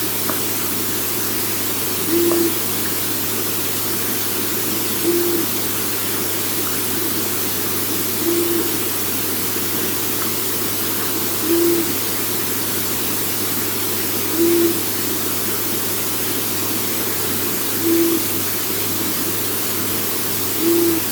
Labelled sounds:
Long-eared Owl (Asio otus)
- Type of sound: song